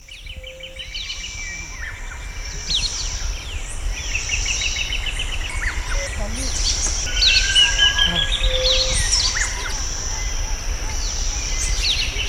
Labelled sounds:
Dusky Antbird (Cercomacroides tyrannina)
- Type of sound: song
- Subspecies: tyrannina
- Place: Darien Cana, Panama
- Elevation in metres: 600
- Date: 1995-04-15 06:30
- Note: ID certainty 100%. (Archiv. tape 28 side A track 28 seq. B)